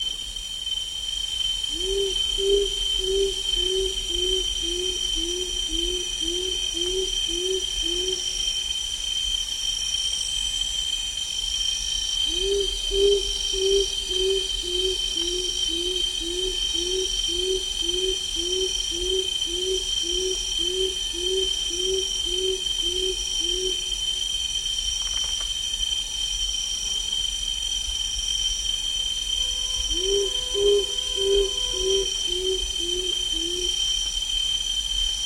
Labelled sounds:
Short-toed Coucal (Centropus rectunguis)
- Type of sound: song
- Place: Sungai Wain Protection Forest, East Kalimantan, Borneo, Indonesia
- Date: 2001-12-22
- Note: Previously published on AVoCet as AV4941. Certainty: 100%. ID determined by: not seen [Ed.: good match for XC 19117 but not for any C. sinensis song]. GPS: xeno-canto. Habitat: in primary forest at the edge of a natural clearing a long way from the real forest edge